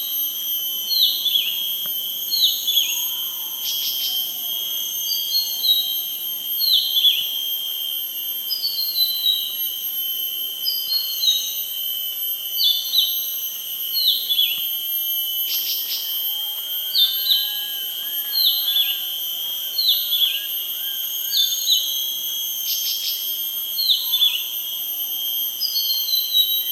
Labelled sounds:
Streaked Bulbul (Ixos malaccensis)